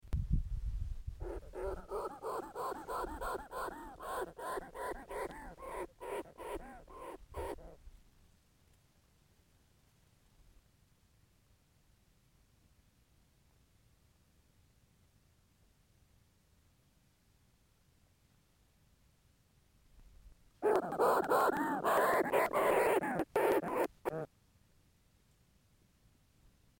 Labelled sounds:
Townsend's Shearwater (Puffinus auricularis)
- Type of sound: call
- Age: adult
- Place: Isla Socorro -- Volcán Everman, Mexico
- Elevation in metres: 950
- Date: 2022-02-17 15:30
- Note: Calls from the burrow. The bird made the call when it heard me approaching the burrow